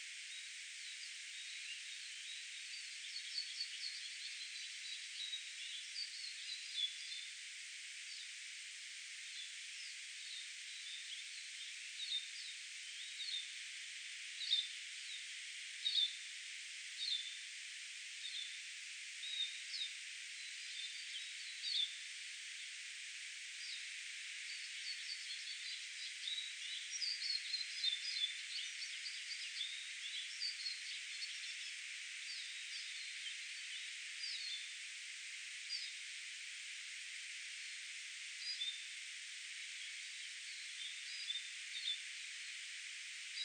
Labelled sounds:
Eurasian Siskin (Spinus spinus)
- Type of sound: call